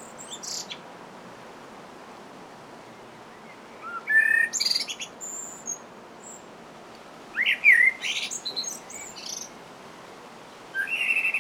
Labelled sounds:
Common Blackbird (Turdus merula)
- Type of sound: song